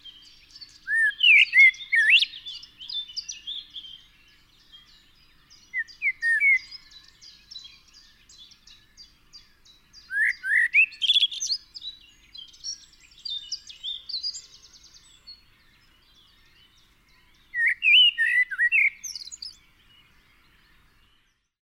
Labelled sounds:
Common Blackbird (Turdus merula)
- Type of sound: song